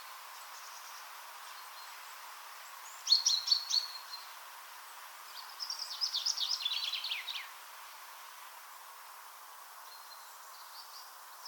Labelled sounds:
Common Chaffinch (Fringilla coelebs)